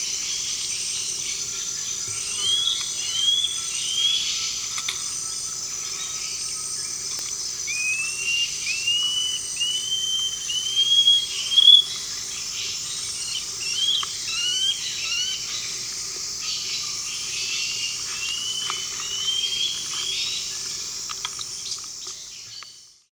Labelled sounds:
Common Scale-backed Antbird (Willisornis poecilinotus)
- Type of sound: duet